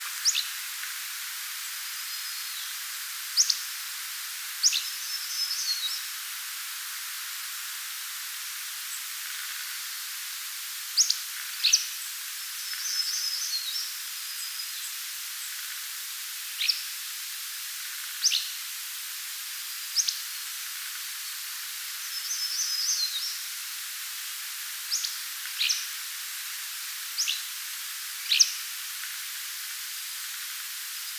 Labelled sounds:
Hammond's Flycatcher (Empidonax hammondii)
- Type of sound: song
- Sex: male
- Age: adult
- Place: Bear Springs, Wasco County, Oregon, United States
- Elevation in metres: 950
- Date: 2020-06-11 12:08